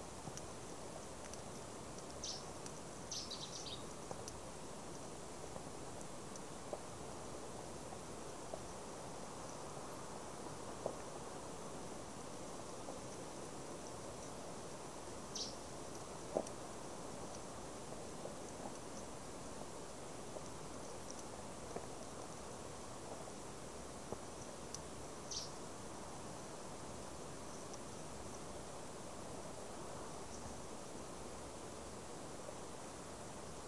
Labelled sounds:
Cetti's Warbler (Cettia cetti)
- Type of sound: song